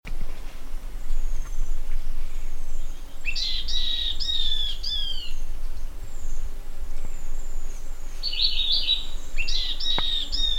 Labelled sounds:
Rufous-throated Wren-Babbler (Spelaeornis caudatus)
- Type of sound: call, song
- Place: Eaglenest Wildlife Sanctuary, Arunachal Pradesh, India
- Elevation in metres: 2150
- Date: 2012-04-22 08:05
- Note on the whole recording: response to playback. Two birds, including XC100926